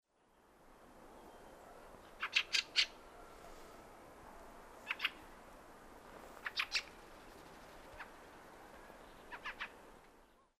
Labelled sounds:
Fieldfare (Turdus pilaris)
- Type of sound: call
- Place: Dojlidy Ponds, Białystok, Podlaskie Voivodeship, Poland
- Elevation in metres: 140
- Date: 2016-12-15 13:00
- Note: habitat: urban gardens area